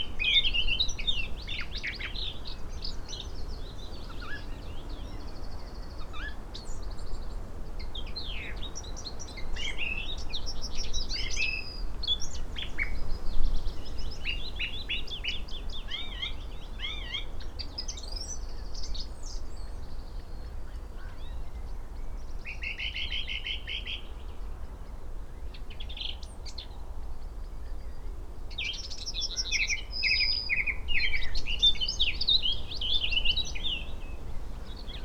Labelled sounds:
Eurasian Blackcap (Sylvia atricapilla)
- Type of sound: song